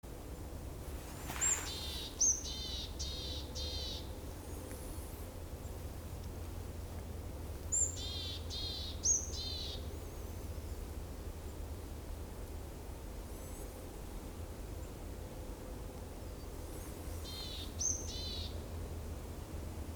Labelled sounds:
Willow Tit (Poecile montanus)
- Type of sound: call
- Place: Zvenigovsky District, Mari El Republic, Russian Federation
- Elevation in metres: 80
- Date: 2013-09-21 08:30